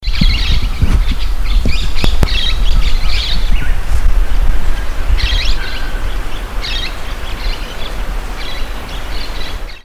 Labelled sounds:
Pileated Parrot (Pionopsitta pileata)
- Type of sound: song
- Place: Serra do Mar State Park. Cunha, Brazil
- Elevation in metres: 1100
- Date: 2004-08-18 10:00
- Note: Two or three birds singing in flying over the forest. Identificated by the voice